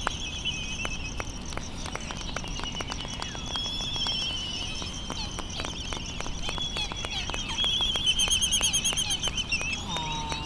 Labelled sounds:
Laysan Albatross (Phoebastria immutabilis)